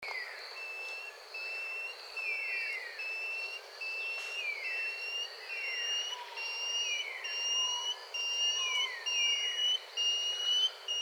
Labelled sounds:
Banded Antbird (Dichrozona cincta)
- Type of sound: song
- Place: Parauapebas, Para, Brazil
- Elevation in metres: 240
- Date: 2012-04-05 09:30